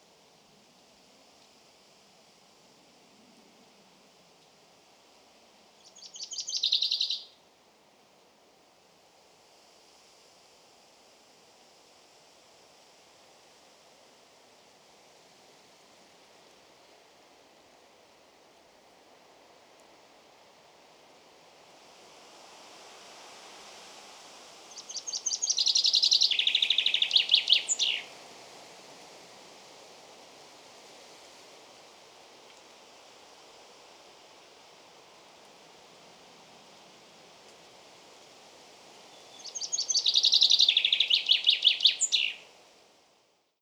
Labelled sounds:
Common Chaffinch (Fringilla coelebs)
- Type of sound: song